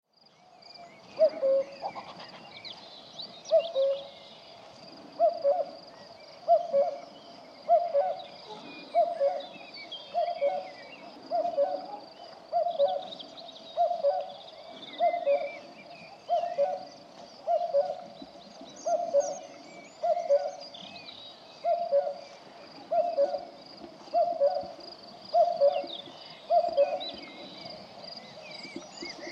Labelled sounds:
Common Cuckoo (Cuculus canorus)
- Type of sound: call, song
- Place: Alto das Rabadeiras, Forcarei, Galicia, Spain
- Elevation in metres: 700
- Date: 2022-05-01 13:30